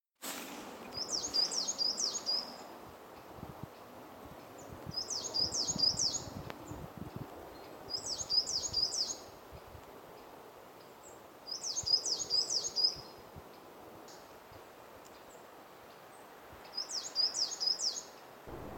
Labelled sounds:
Coal Tit (Periparus ater)
- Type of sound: song
- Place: Castricum, Castricum, Noord-Holland, Netherlands
- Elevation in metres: 20
- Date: 2019-02-13 10:00